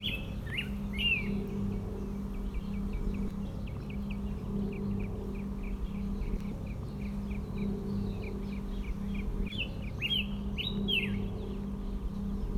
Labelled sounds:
Black-headed Grosbeak (Pheucticus melanocephalus)
- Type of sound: song
- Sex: male
- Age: adult
- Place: Griffith Park (near Los Angeles), Los Angeles County, California, United States
- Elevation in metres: 170
- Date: 2023-06-22 13:00